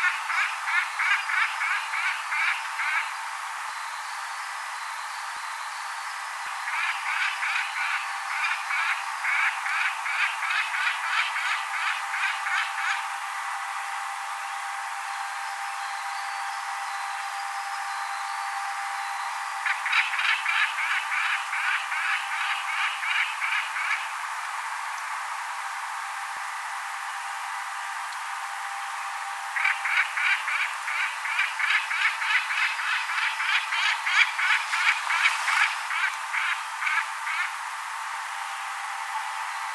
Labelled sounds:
Peregrine Falcon (Falco peregrinus)
- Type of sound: alarm call